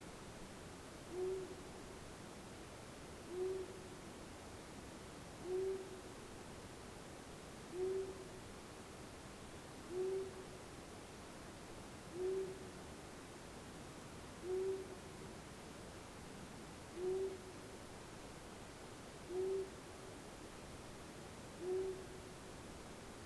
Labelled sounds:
Long-eared Owl (Asio otus)
- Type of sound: song, wingflap
- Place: Pod grúne - Volovec, Slovakia
- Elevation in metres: 1180
- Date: 2012-05-09 23:00